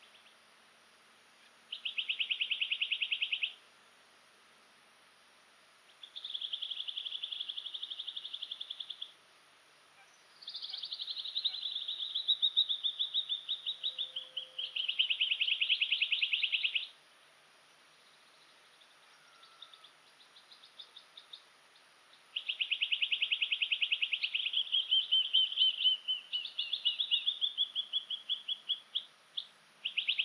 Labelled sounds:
Western Rock Nuthatch (Sitta neumayer)